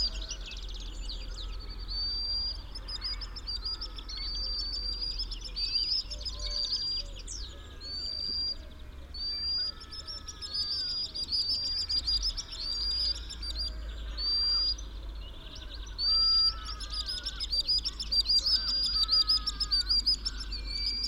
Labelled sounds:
Common Sandpiper (Actitis hypoleucos)